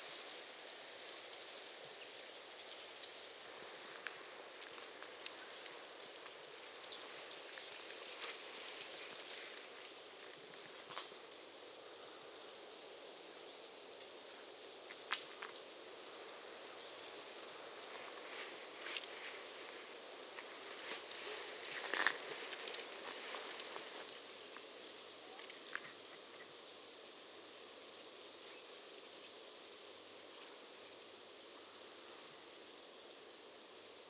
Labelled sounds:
Goldcrest (Regulus regulus)
- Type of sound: call, flight call
- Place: Rambouillet, Yvelines, Île-de-France, France
- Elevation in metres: 170
- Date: 2020-03-07 07:00